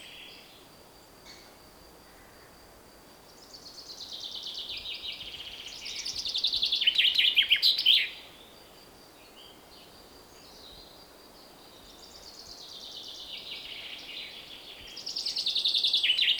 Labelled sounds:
Common Chaffinch (Fringilla coelebs)
- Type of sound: song